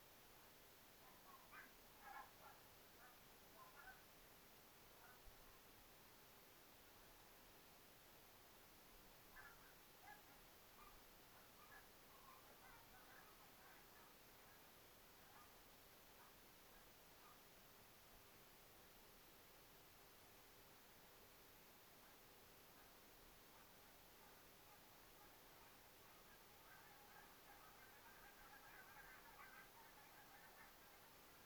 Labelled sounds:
Barnacle Goose (Branta leucopsis)
- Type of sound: nocturnal flight call